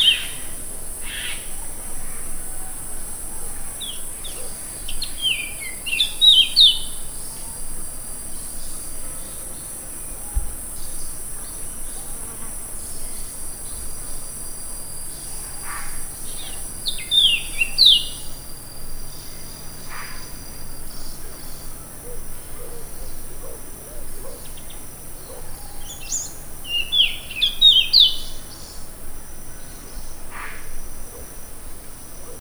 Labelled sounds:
Yellow-throated White-eye (Zosterops metcalfii)
- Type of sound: call